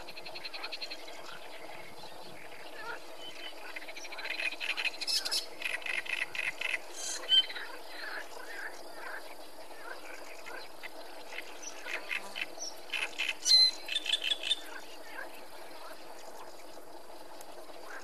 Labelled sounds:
Great Reed Warbler (Acrocephalus arundinaceus)
- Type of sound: song